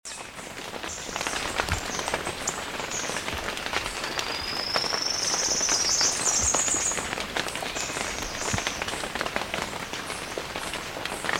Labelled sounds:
Three-striped Warbler (Basileuterus tristriatus)
- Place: PNN Cueva de los Guácharos, Colombia
- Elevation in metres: 1810
- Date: 2000-01-11